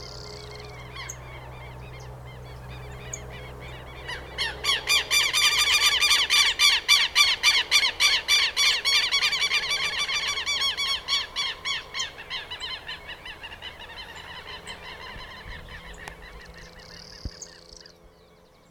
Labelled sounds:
Southern Lapwing (Vanellus chilensis)
- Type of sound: flight call
- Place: Mina Clavero, Córdoba, Argentina
- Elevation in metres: 900
- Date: 2021-10-09 07:00
- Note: Camino a la Gloria a 200mt de los Arroyos los Sauces